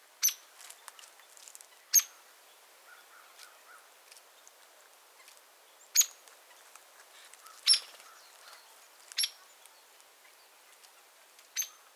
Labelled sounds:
Hairy Woodpecker (Leuconotopicus villosus)
- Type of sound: call
- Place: Mesa Trail, Boulder County, Colorado, United States
- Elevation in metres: 1700
- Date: 2016-01-24 14:45
- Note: A Hairy Woodpecker working a ponderosa pine in the foothills just west of Boulder, Colorado. Note: This is the same bird as in XC301318